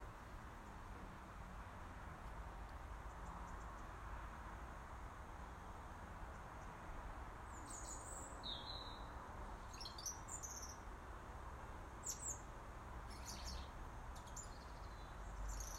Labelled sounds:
European Robin (Erithacus rubecula)
- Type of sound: call, song
- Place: Gloucester District (near Quedgeley), Gloucestershire, England, United Kingdom
- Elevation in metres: 20
- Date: 2022-09-21 19:15